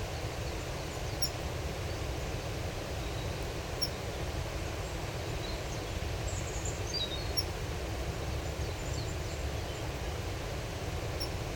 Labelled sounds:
Common Kingfisher (Alcedo atthis)